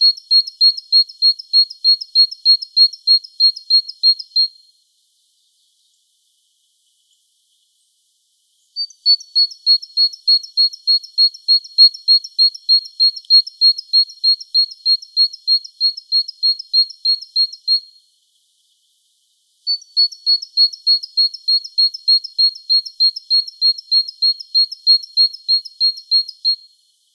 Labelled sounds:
Great Tit (Parus major)
- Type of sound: song